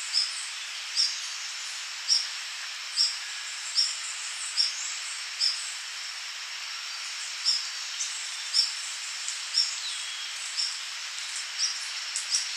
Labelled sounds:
Green Hermit (Phaethornis guy)
- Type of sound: call